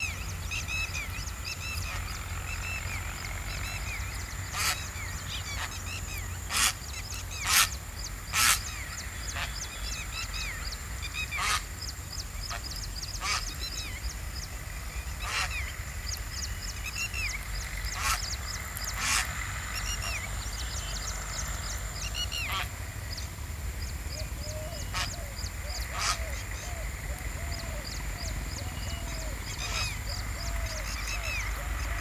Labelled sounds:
Purple Heron (Ardea purpurea)
- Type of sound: alarm call, flight call
- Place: Kadapa, Andhra Pradesh, India
- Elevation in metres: 150
- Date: 2019-06-03 07:30